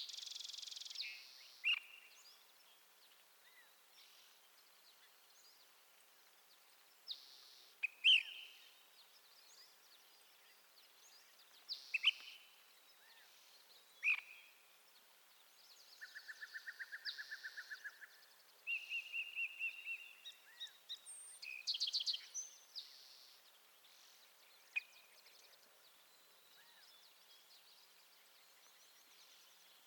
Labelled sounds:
Ash-throated Flycatcher (Myiarchus cinerascens)
- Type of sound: call